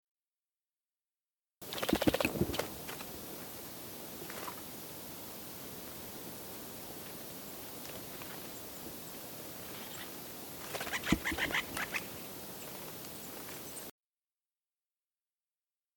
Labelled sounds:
Great Spotted Woodpecker (Dendrocopos major)
- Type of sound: flight call
- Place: Sala Municipality, Västmanlands län, Sweden
- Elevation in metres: 90
- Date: 2021-02-08 10:30
- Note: Recorded with my ZOOM D5 Handy recorder. Audacity High Pass Filter applied. Wing flaps and we can hear the flight call at the end